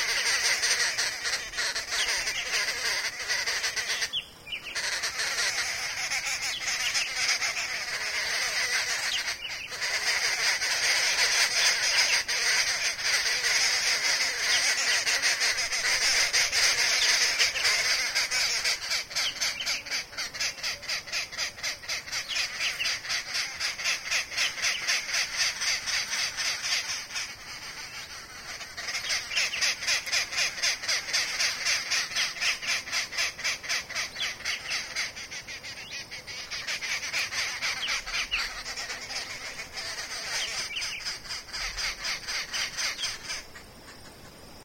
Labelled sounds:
Arrow-marked Babbler (Turdoides jardineii)
- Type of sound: Alarm call